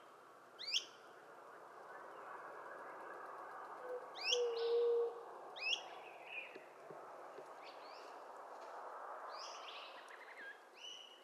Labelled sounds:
White-tipped Dove (Leptotila verreauxi)
- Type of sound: song